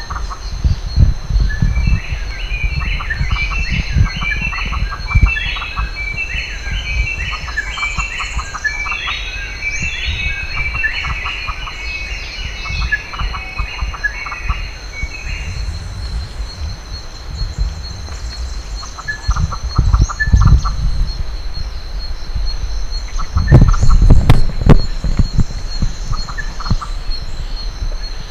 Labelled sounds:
Song Wren (Cyphorhinus phaeocephalus)
- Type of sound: song